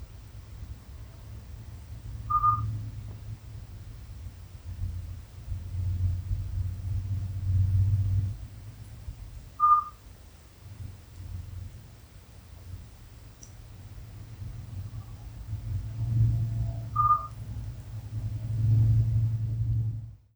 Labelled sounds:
Eurasian Scops Owl (Otus scops)
- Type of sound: call
- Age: adult
- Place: Saint-Arailles, Gers, Occitanie, France
- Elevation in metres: 170
- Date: 2024-02-19 19:30
- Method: in the hand
- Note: A nest three years ago. Haven't heard since. Exciting